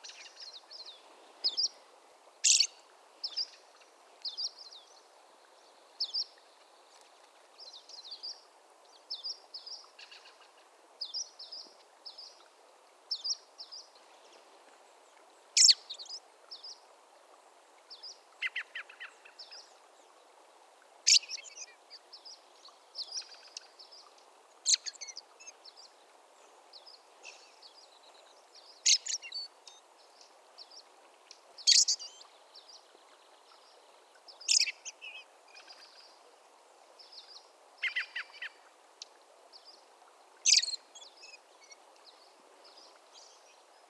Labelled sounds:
Red-throated Thrush (Turdus ruficollis)